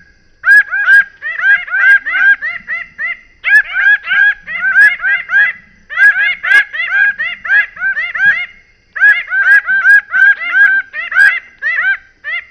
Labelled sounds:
Red Bird-of-paradise (Paradisaea rubra)
- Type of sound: song